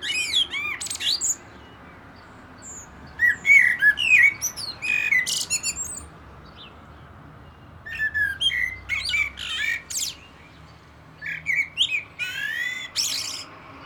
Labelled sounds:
Common Blackbird (Turdus merula)
- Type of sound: song